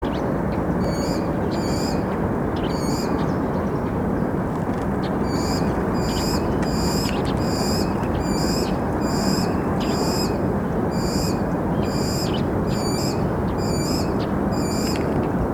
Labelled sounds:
Amur Falcon (Falco amurensis)
- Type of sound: call
- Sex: female, male
- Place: Sibirtsevo, Chernigovskiy rayon, Primorskiy kray, Russian Federation
- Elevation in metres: 70
- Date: 2015-05-17 08:00